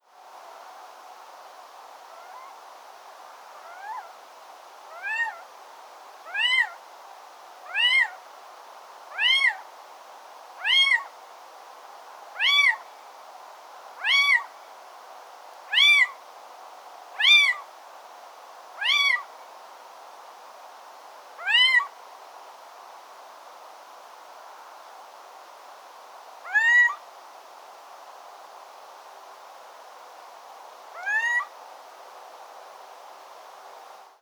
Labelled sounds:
Little Owl (Athene noctua)
- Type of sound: call
- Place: Main-Taunus-Kreis (near Frankfurt am Main), Darmstadt, Hessen, Germany
- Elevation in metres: 90
- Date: 2019-02-14 04:00
- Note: high pass filter, from mono recording